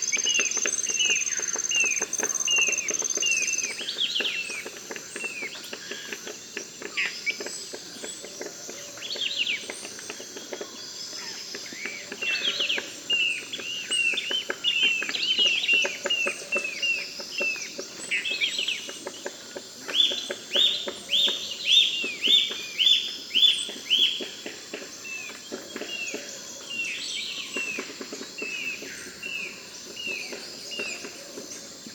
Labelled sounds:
Sclater's Antwren (Myrmotherula sclateri)
- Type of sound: song